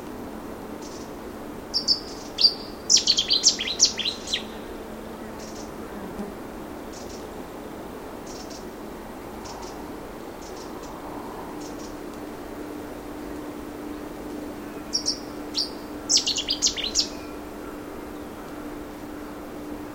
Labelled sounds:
Cetti's Warbler (Cettia cetti)
- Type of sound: song